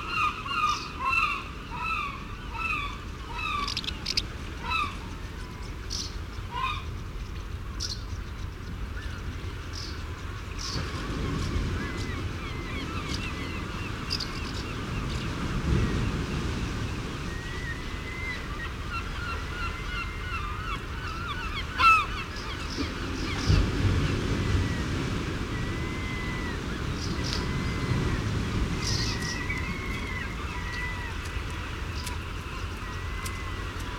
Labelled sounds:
Common House Martin (Delichon urbicum)